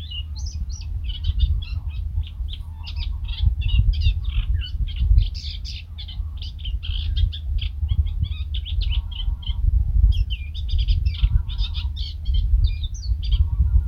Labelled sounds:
Moustached Warbler (Acrocephalus melanopogon)
- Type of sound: song